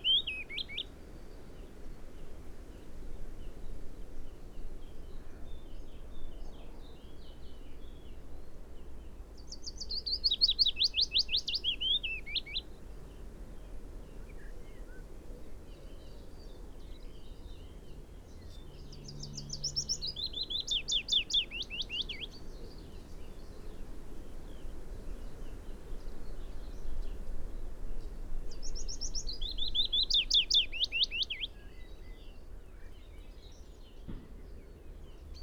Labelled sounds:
Willow Warbler (Phylloscopus trochilus)
- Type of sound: song